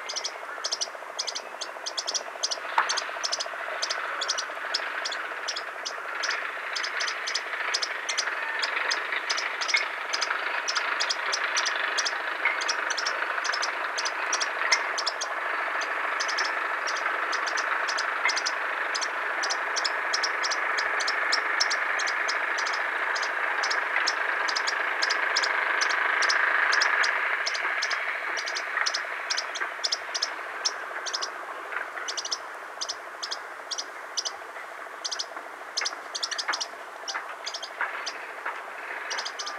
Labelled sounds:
Rufous-breasted Accentor (Prunella strophiata)